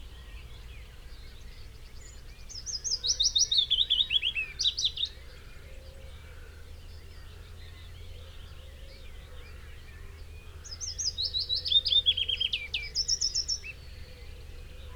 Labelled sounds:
Willow Warbler (Phylloscopus trochilus)
- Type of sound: song